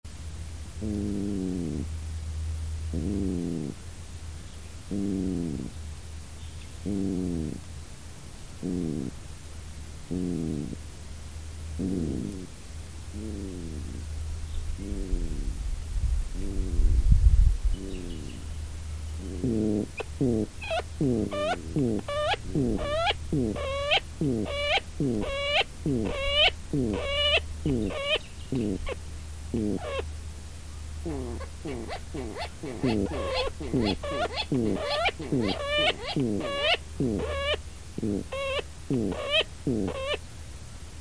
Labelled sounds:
Lewin's Rail (Lewinia pectoralis)
- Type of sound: duet, song
- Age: adult
- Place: Barren Grounds, Municipality of Kiama, New South Wales, Australia
- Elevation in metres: 600
- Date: 2022-08-28 17:30
- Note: Initially called without provocation, other than perhaps responding to some pseudophryne bibronii calls I was playing. Then I used a bit of playback to encourage more calling prior to recording. Birds were very close, one in particular. One crossed the path a few moments afterwards